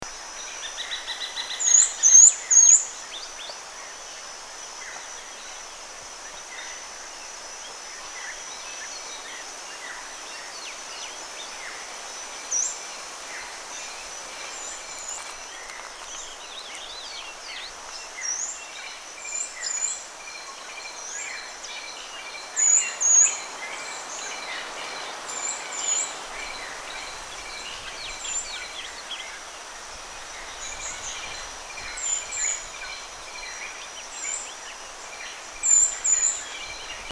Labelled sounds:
African Spotted Creeper (Salpornis salvadori)
- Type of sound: call
- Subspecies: salvadori
- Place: Dzalamyama, rocky ridge s of Forst Lodge, Central Region, Malawi
- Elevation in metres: 1400
- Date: 2015-11-27 08:08